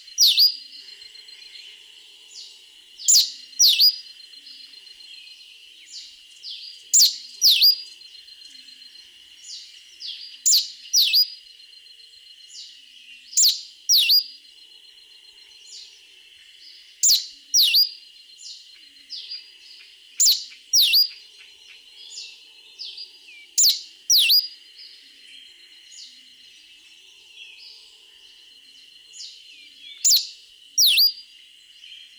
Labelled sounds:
Santa Marta Brushfinch (Atlapetes melanocephalus)
- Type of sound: dawn song